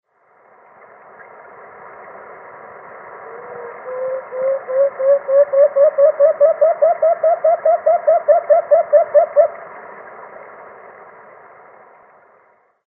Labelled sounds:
Chestnut-throated Huet-huet (Pteroptochos castaneus)
- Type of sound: song
- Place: PP Epu Lauquen, Neuquen, Argentina